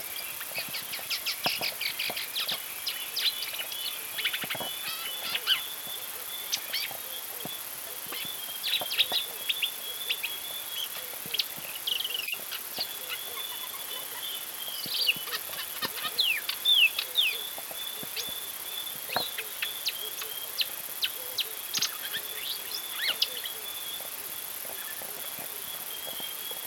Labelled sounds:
Marsh Warbler (Acrocephalus palustris)
- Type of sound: song
- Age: adult
- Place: City of Matlosana (near Klerksdorp), Southern DC, North West, South Africa
- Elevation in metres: 1400
- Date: 2021-03-28 15:00